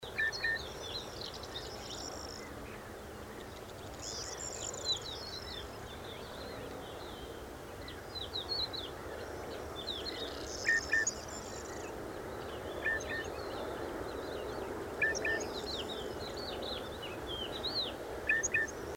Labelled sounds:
Iberian Grey Shrike (Lanius meridionalis)
- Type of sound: song
- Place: Segrià (near Aspa), Lleida, Catalunya, Spain
- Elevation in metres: 260
- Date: 2024-04-06 09:30